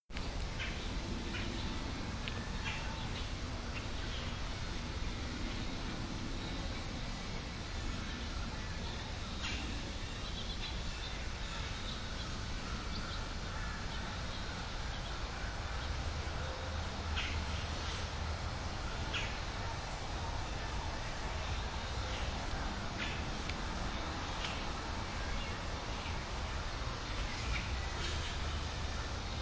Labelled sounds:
Red-bellied Woodpecker (Melanerpes carolinus)
- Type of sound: call
- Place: My old yard, Croton, New York, United States
- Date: 2010-10-10 09:00